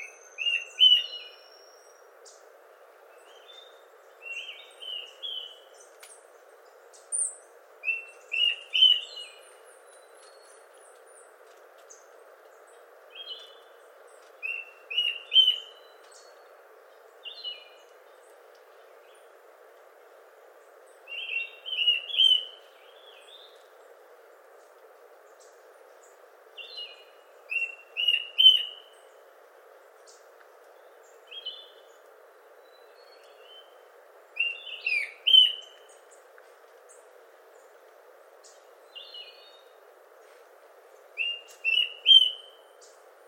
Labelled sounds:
Cundinamarca Antpitta (Grallaria kaestneri)
- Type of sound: song